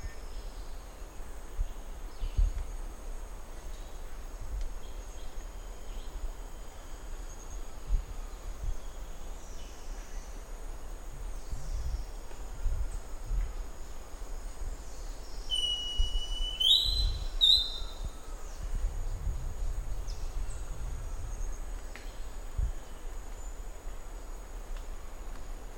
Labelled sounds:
Northern Schiffornis (Schiffornis veraepacis)
- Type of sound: song